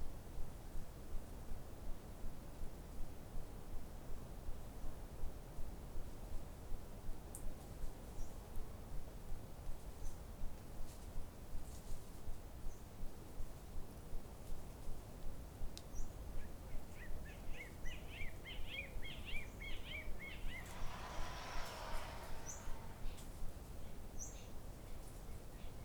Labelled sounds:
Chatham Snipe (Coenocorypha pusilla)